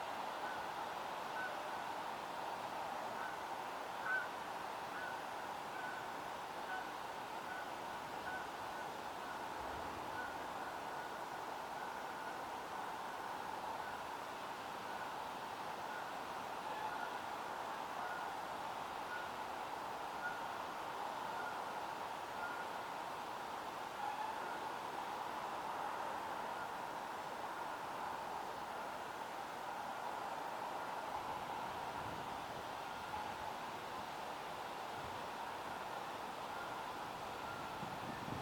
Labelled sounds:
Canada Goose (Branta canadensis)
- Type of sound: nocturnal flight call
- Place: Great Britain (near Allesley), West Midlands, England, United Kingdom
- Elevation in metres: 100
- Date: 2021-09-27 19:40
- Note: Recording was made from my garden in a semi-rural/suburban area on the outskirts of Coventry UK. The area borders farmland and is well wooded. Date 27/09/21, time 19:40. Weather conditions, clear, 12ºC, wind direction:SW wind speed 11 km/h, visibility: excellent (50km)